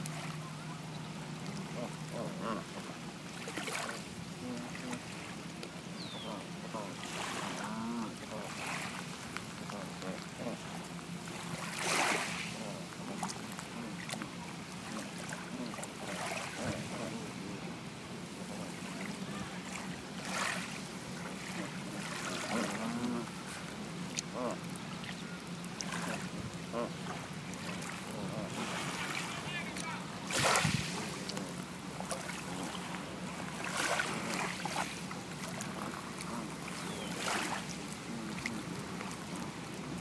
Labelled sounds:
Canada Goose (Branta canadensis)